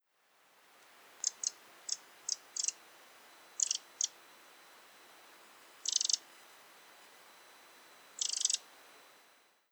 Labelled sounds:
Eurasian Wren (Troglodytes troglodytes)
- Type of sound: alarm call
- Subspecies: troglodytes
- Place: Leedri, Saaremaa Parish, Saare maakond, Estonia
- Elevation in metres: 10
- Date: 2021-01-16 15:30